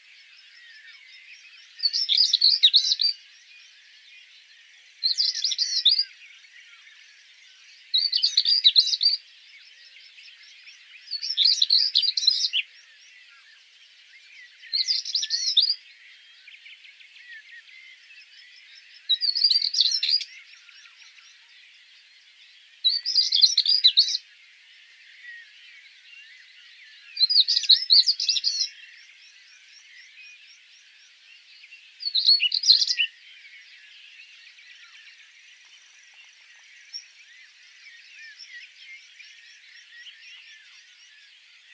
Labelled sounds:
African Stonechat (Saxicola torquatus)
- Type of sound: song